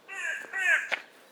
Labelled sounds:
Hooded Crow (Corvus cornix)
- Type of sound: call
- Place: Berlin-Kreuzberg, Mariannenplatz, Germany
- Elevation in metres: 40
- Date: 2023-06-16 06:01